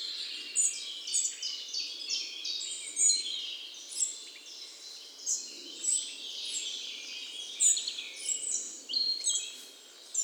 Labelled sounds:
Spotted Flycatcher (Muscicapa striata)
- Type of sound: song